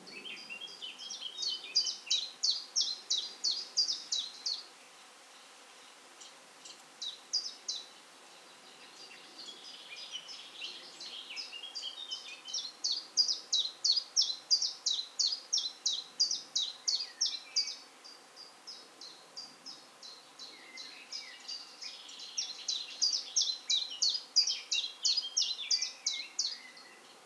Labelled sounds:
Common Chiffchaff (Phylloscopus collybita)
- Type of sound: song